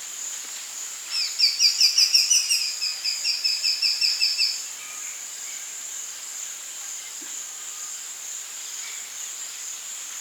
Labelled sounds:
Little Sparrowhawk (Accipiter minullus)
- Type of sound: call